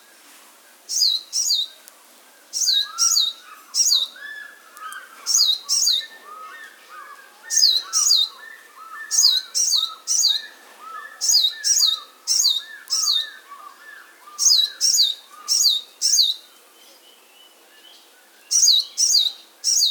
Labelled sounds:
Collared Sunbird (Hedydipna collaris)
- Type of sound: song
- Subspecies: garguensis
- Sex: male
- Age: adult
- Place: Sopa Resort, Lake Naivasha, Nakuru County, Kenya
- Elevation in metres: 1900
- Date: 2024-02-21 12:48
- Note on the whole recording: Bird singing in bush about 6 feet above the ground in exotic garden. Recording amplified, noise below 200 kHz removed, and high pass filter applied using Audacity